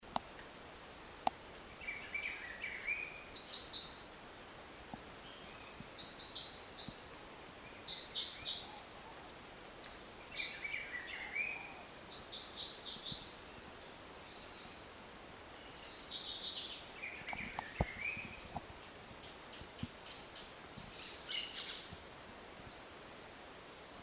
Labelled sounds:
Mangrove Vireo (Vireo pallens)
- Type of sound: song
- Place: El Congo, Chinandega, Nicaragua
- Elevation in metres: 60
- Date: 2015-10-07 14:00